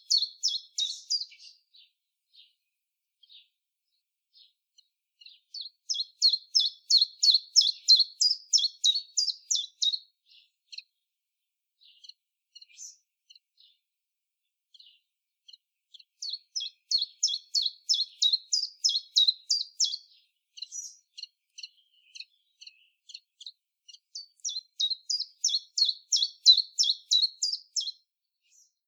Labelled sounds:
Common Chiffchaff (Phylloscopus collybita)
- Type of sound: song